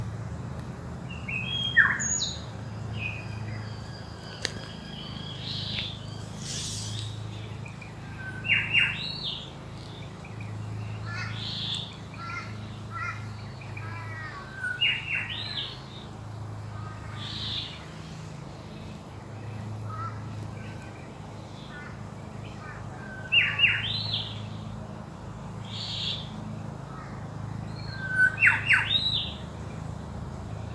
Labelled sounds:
Grey Shrikethrush (Colluricincla harmonica)
- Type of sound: song
- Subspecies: harmonica
- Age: adult
- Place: Aspley, Brisbane City, Queensland, Australia
- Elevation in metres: 30
- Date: 2021-03-28 10:01